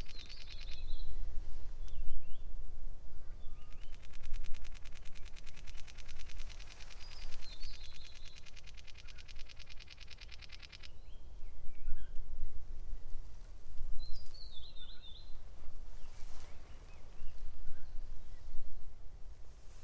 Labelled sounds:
Brown Bush Warbler (Locustella luteoventris)